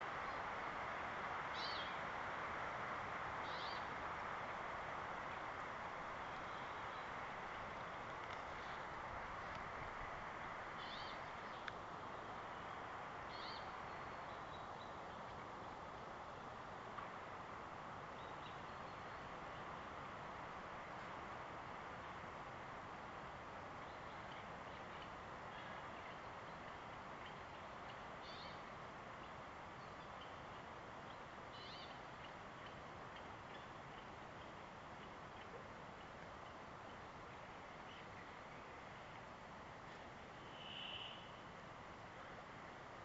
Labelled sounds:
Brambling (Fringilla montifringilla)
- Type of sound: call
- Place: Gornomariyskiy rayon, Mari El Republic, Russian Federation
- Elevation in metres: 80
- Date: 2013-04-29 18:00